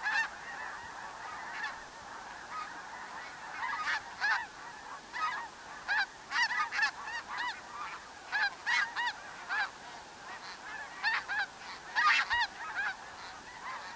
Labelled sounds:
Snow Goose (Anser caerulescens)
- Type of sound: call